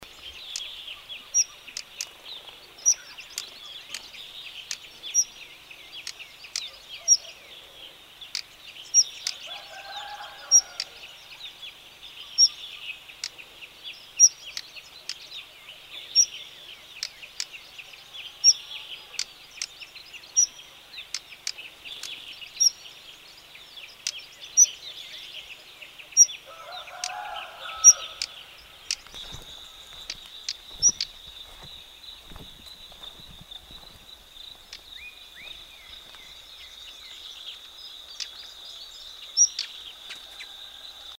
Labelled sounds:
Madagascar Stonechat (Saxicola sibilla)
- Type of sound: call
- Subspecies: sibilla
- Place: Andasibe, Perinet, Toamasina, Madagascar
- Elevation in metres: 950
- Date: 2013-11-06 05:00